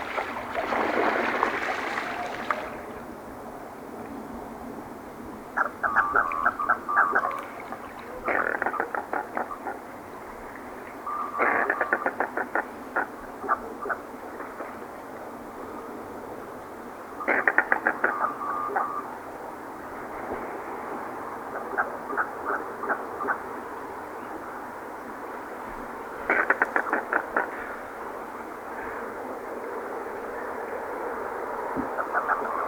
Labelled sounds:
Common Merganser (Mergus merganser)
- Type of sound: call